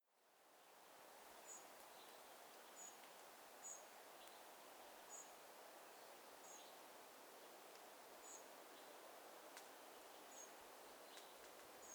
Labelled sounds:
Eurasian Wren (Troglodytes troglodytes)
- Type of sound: begging call, call
- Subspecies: kabylorum
- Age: juvenile
- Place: Forêt du Remel, Menzel Jemil, Gouvernorat de Bizerte, Tunisia
- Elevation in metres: 40
- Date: 2015-05-11 17:00
- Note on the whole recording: Young birds calling and getting more exited when an adult comes with food at 1:08. High-pass filtered (1500Hz, 6dB)